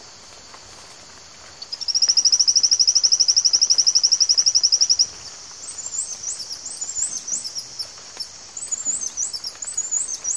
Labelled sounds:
Straight-billed Hermit (Phaethornis bourcieri)
- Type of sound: song